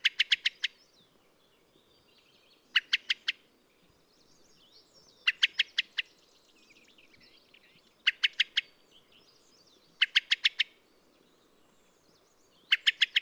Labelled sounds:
Red-throated Thrush (Turdus ruficollis)
- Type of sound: call